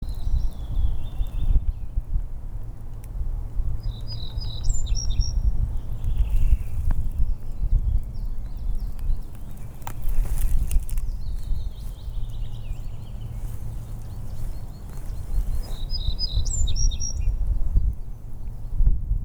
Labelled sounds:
Little Bunting (Emberiza pusilla)
- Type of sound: song
- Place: Noyabrsk, Gorod Noyabr'sk, Yamalo-Nenetskiy, Russian Federation
- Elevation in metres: 90
- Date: 2018-06-01 18:30